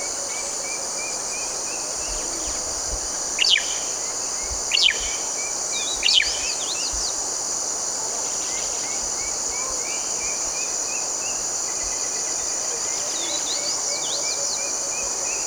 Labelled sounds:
Philippine Eagle (Pithecophaga jefferyi)
- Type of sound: call